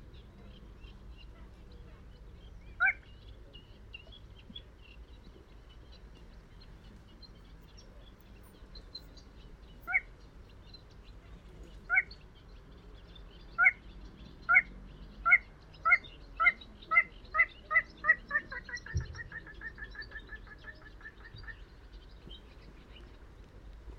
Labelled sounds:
Little Crake (Zapornia parva)
- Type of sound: song